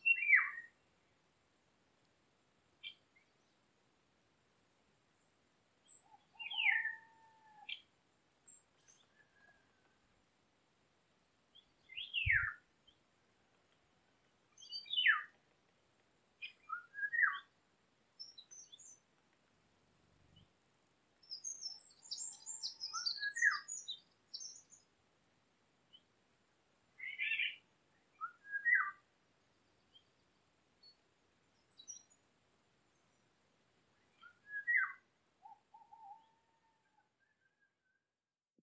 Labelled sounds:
Eurasian Golden Oriole (Oriolus oriolus)